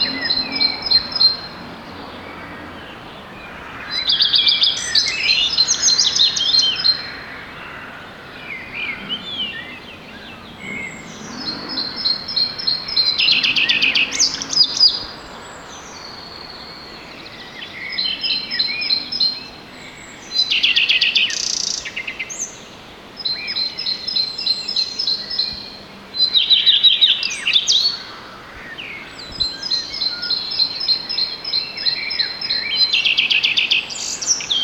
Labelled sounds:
Common Redstart (Phoenicurus phoenicurus)